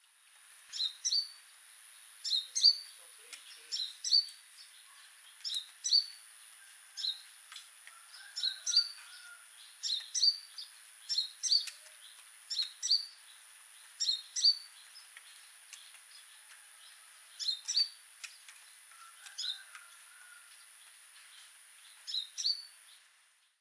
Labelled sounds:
Brown-throated Sunbird (Anthreptes malacensis)
- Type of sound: call
- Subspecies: malacensis
- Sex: male
- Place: Ban Phonpapao, Vientiane, Vientiane Prefecture, Laos
- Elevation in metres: 170
- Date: 2020-04-25 07:30
- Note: Recorded under light rain, male calling while perched in a palm tree